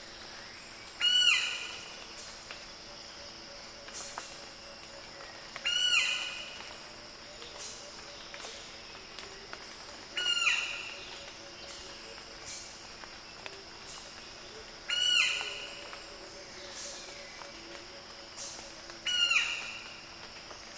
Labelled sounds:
White-bellied Woodpecker (Dryocopus javensis)
- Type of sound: call